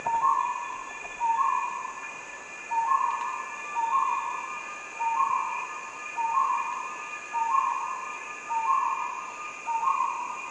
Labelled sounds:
Starred Wood Quail (Odontophorus stellatus)
- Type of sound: song
- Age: adult
- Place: Concessie Maderera, Nicolas Suarez, Departamento de Pando, Bolivia
- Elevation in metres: 320
- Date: 2021-10-11 18:53